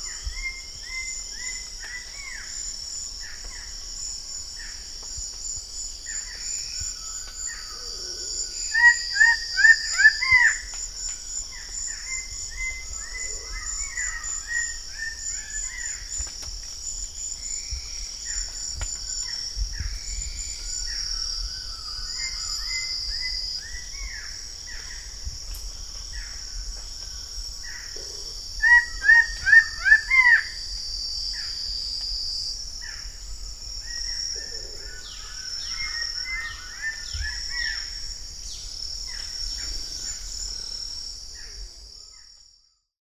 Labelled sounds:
Mouse-colored Antshrike (Thamnophilus murinus)
- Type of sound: song